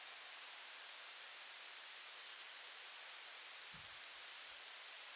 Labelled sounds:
Tree Pipit (Anthus trivialis)
- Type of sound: nocturnal flight call
- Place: Augan, Morbihan, Bretagne, France
- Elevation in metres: 90
- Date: 2020-03-31 21:30